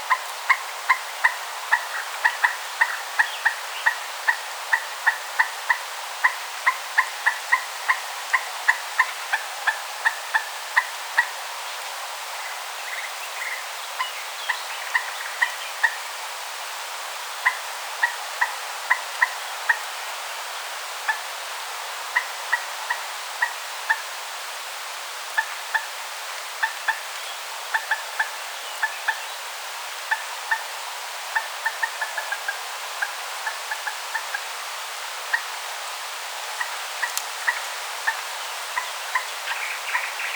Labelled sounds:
Common Moorhen (Gallinula chloropus)
- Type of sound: call